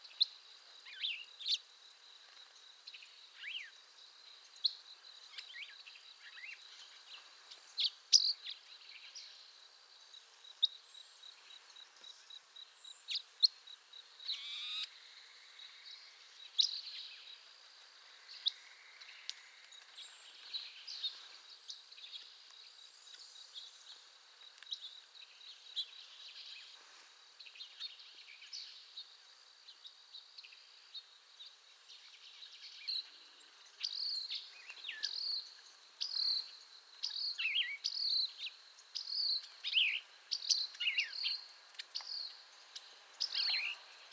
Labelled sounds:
Plumbeous Vireo (Vireo plumbeus)
- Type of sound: song